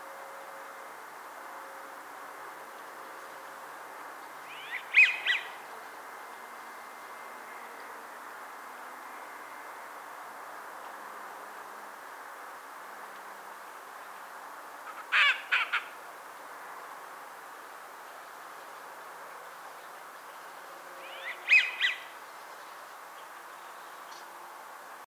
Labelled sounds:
American Wigeon (Mareca americana)
- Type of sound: call